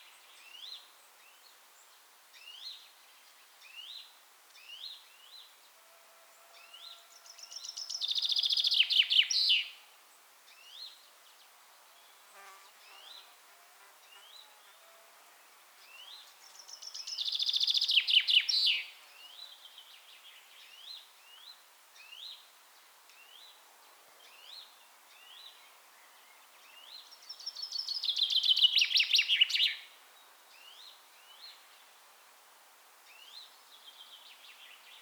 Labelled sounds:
Common Chaffinch (Fringilla coelebs)
- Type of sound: song